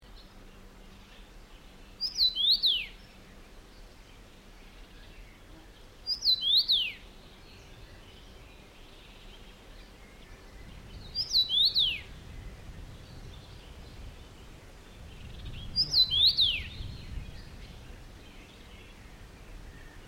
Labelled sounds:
Common Rosefinch (Carpodacus erythrinus)
- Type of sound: song
- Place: Poland Biebrza Marshes, Poland
- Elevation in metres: 110
- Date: 2008-06-04 11:45